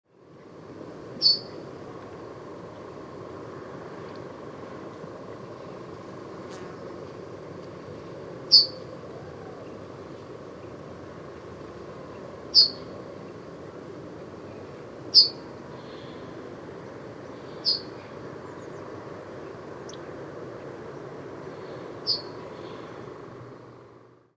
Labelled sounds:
Yellowhammer (Emberiza citrinella)
- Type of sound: call
- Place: Viernheimer Heide, Germany
- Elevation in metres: 98
- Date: 2010-07-16 21:00